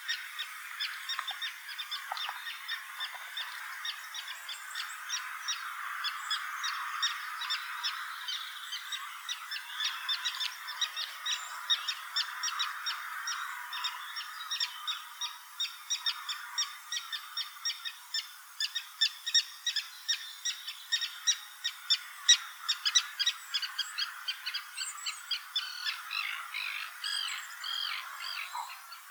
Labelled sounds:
Common Tern (Sterna hirundo)
- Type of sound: flight call
- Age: adult
- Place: Gmina Chełmiec (near Świniarsko), nowosądecki, Małopolskie, Poland
- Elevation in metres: 280
- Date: 2021-05-30 06:30